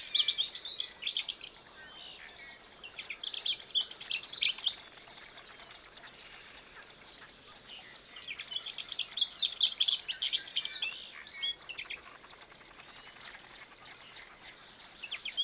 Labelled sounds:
American Goldfinch (Spinus tristis)
- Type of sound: song